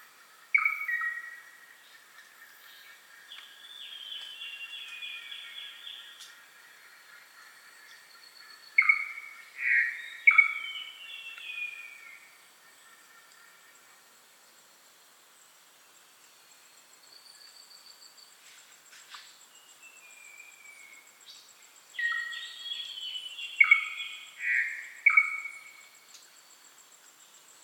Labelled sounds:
Greater Racket-tailed Drongo (Dicrurus paradiseus)
- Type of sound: song